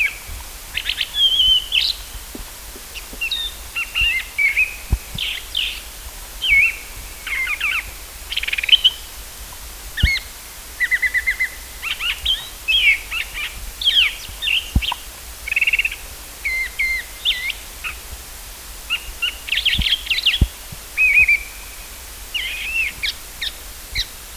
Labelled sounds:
Crissal Thrasher (Toxostoma crissale)
- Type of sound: song